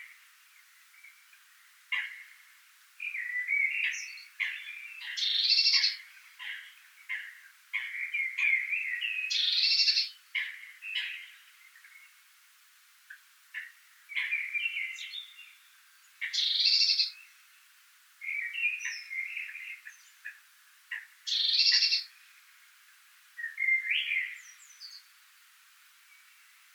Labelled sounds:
Eurasian Blue Tit (Cyanistes caeruleus)